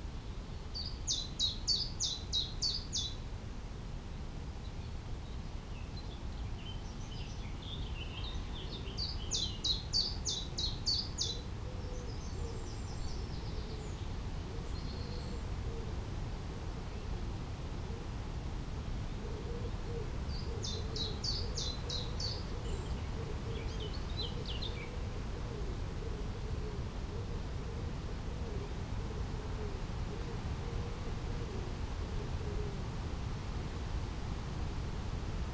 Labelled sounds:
Common Chiffchaff (Phylloscopus collybita)
- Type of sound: song